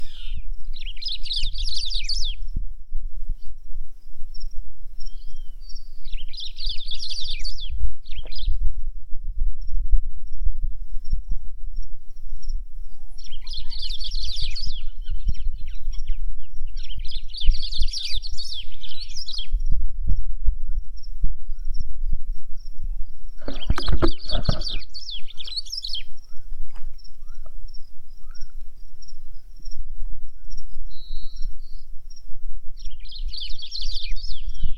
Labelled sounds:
Black-throated Saltator (Saltatricula atricollis)
- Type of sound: song
- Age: adult
- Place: Santa Rita do Novo Destino, Goiás, Chácara Jayrson, Brazil
- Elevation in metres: 500
- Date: 2020-12-30 6:06